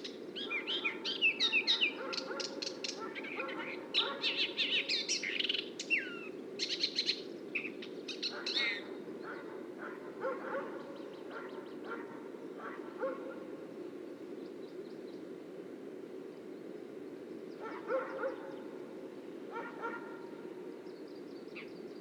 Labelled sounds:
Thick-billed Warbler (Arundinax aedon)
- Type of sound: song